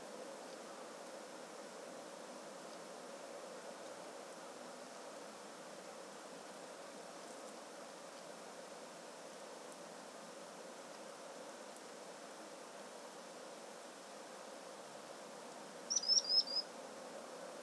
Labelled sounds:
Common Sandpiper (Actitis hypoleucos)